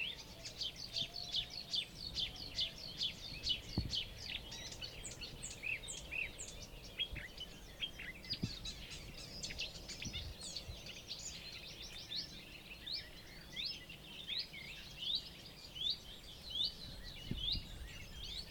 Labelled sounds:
Marsh Warbler (Acrocephalus palustris)
- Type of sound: song